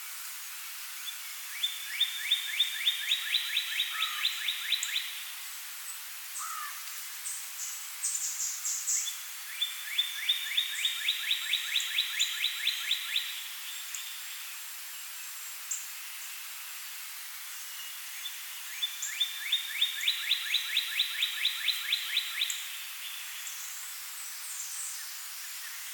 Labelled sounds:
Northern Cardinal (Cardinalis cardinalis)
- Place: Hendrix Habitat - Fairview, Williamson County, Tennessee, United States
- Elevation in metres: 260
- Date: 2021-05-15 06:00